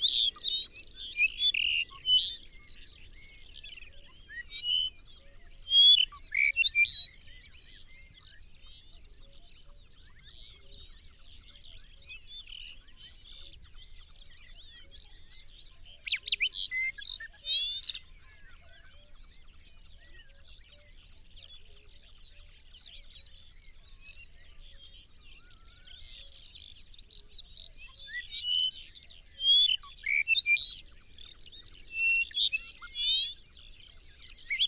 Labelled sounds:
Dupont's Lark (Chersophilus duponti)
- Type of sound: song